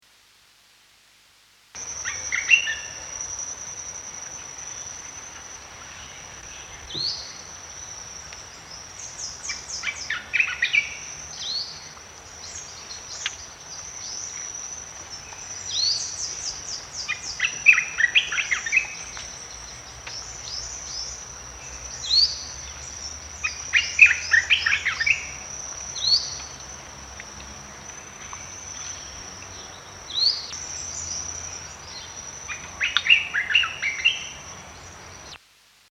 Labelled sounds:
Olive-winged Bulbul (Pycnonotus plumosus)
- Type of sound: song
- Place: Malaysia